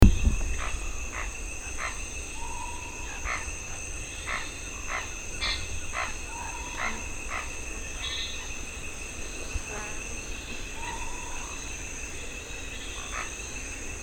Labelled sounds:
Curl-crested Aracari (Pteroglossus beauharnaisii)
- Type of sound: call
- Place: Rio Branco, Acre, Brazil
- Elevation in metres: 170
- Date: 2013-10-10 13:00